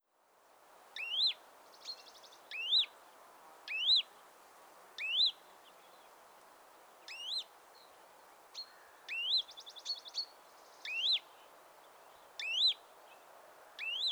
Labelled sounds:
Western Bonelli's Warbler (Phylloscopus bonelli)
- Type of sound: call
- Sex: female, male
- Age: adult
- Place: Tierra de Tábara (near Faramontanos de Tábara), Zamora, Castile and León, Spain
- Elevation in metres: 750
- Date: 2023-05-18 19:50